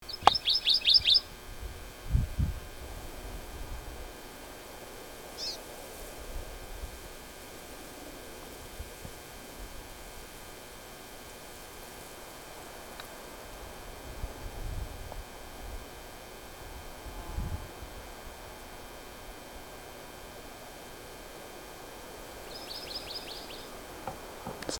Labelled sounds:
Hawaii Amakihi (Chlorodrepanis virens)
- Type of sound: call, song, song and call notes
- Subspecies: virens
- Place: Skyline Road, Mauna Kea, Hawaii Island, Hawaii [N 19° 52.313ʹ W 155° 22.839ʹ ], United States
- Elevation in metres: 2650
- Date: 2010-06-17 13:20